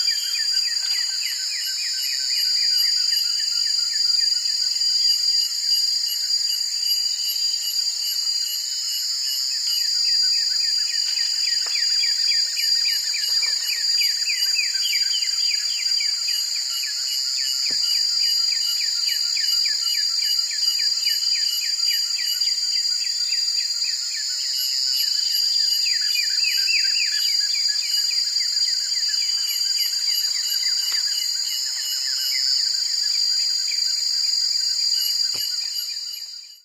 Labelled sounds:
Bushy-crested Hornbill (Anorrhinus galeritus)
- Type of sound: begging call
- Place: Panti Bird Sanctuary, Johor, Malaysia
- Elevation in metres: 30
- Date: 2019-08-10 12:00